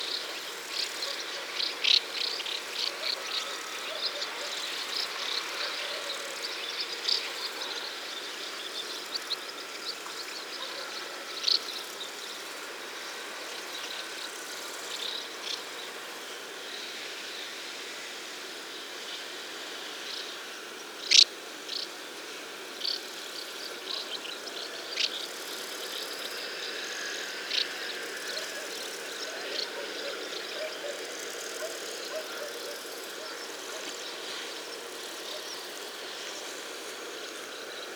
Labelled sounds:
Siberian House Martin (Delichon lagopodum)
- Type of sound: flight call
- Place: Slyudyansky District, Irkutskaya oblast', Russian Federation
- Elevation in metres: 460
- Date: 2019-06-19 06:00